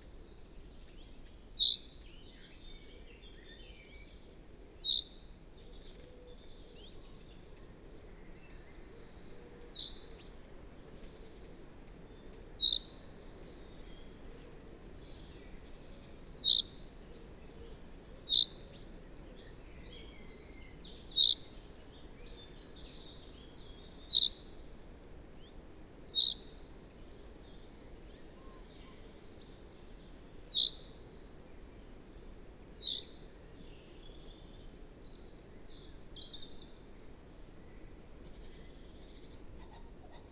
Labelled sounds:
Common Chaffinch (Fringilla coelebs)
- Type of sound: call